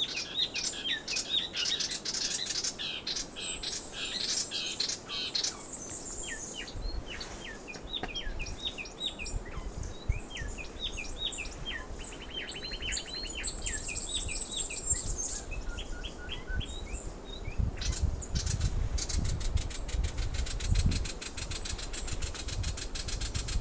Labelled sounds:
Sepia-brown Wren (Cinnycerthia olivascens)